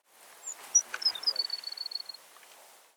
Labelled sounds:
Baird's Sparrow (Centronyx bairdii)
- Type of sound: song
- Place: Soapstone Prairie Natural Area, Colorado, United States
- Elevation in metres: 1800
- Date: 2016-07-23 09:15
- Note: We were trying to confirm breeding in northern Colorado which we never did 100%. It was singing from near ground in wet high quality short grass prairie. Very windy day!